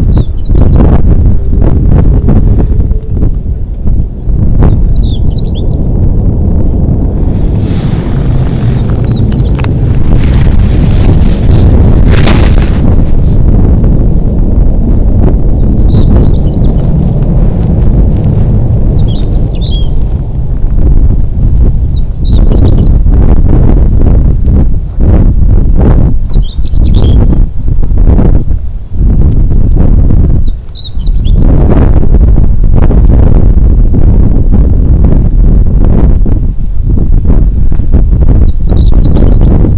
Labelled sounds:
Stejneger's Stonechat (Saxicola stejnegeri)